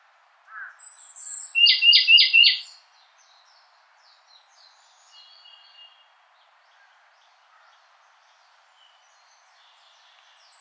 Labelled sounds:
Ryukyu Robin (Larvivora komadori)
- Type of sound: song
- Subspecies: namiyei
- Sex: male
- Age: adult
- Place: 比地大滝トレッキングコース / Hiji Waterfall Trekkinng Course (near Kunigami), Kunigami District, Okinawa, Japan
- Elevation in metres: 40
- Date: 2019-05-13 11:20